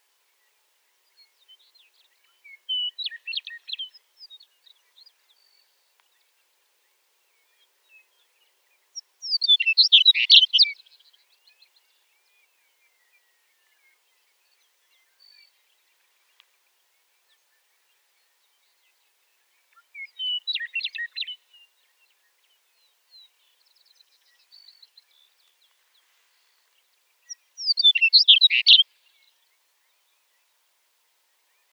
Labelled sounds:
Chestnut-collared Longspur (Calcarius ornatus)